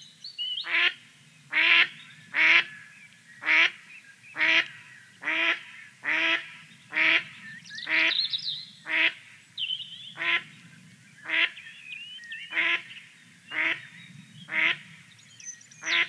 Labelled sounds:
Mallard (Anas platyrhynchos)
- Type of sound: call